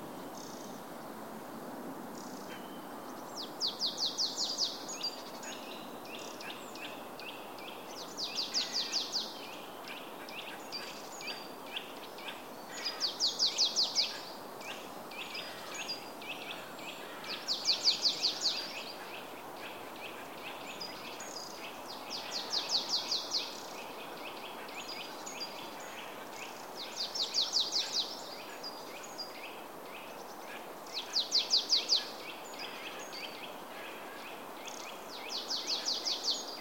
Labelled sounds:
Marsh Tit (Poecile palustris)
- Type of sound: call